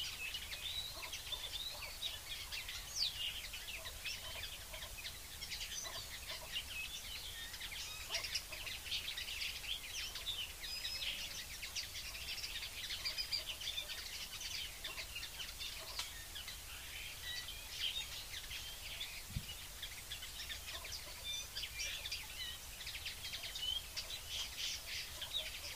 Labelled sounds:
Common Linnet (Linaria cannabina)